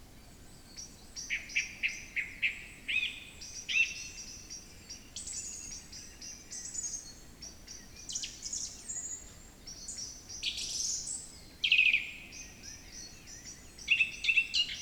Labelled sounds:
Song Thrush (Turdus philomelos)
- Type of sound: song